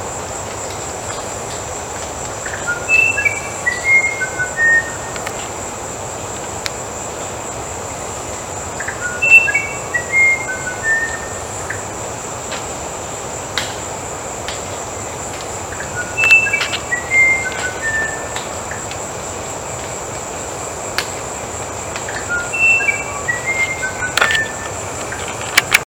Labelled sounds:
Musician Wren (Cyphorhinus arada)
- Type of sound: song